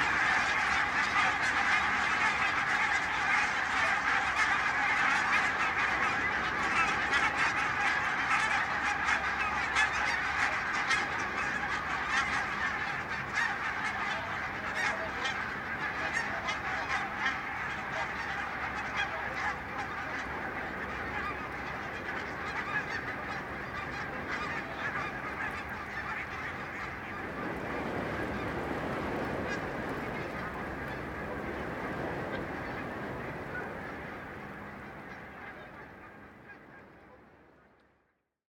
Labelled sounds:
Barnacle Goose (Branta leucopsis)
- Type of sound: flight call